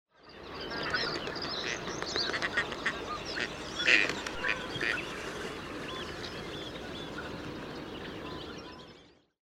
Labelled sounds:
Gadwall (Mareca strepera)
- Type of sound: call
- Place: Mechelen, Antwerp, Flanders, Belgium
- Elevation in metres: 0
- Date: 2020-05-03 06:30
- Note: Call in flight with wing beats